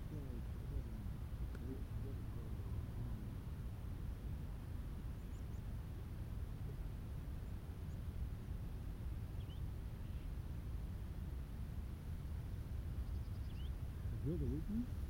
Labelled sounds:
Spotted Redshank (Tringa erythropus)
- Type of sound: flight call